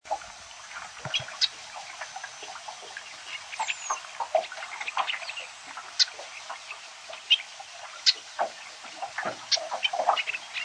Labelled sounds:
Yellow-hooded Blackbird (Chrysomus icterocephalus)
- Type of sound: call, song
- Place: Iranduba, Amazonas (Ilha da Marchantaria), Brazil
- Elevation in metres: 10
- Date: 2002-09-02 08:00
- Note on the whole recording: Birds of both sexes in a floating grassland patch. Calls from both sexes, song is from one male